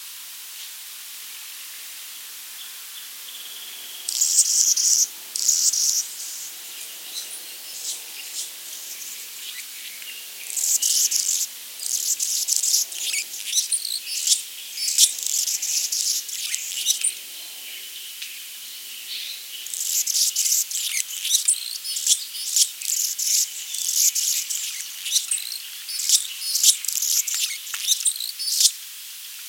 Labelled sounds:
Anna's Hummingbird (Calypte anna)
- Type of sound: song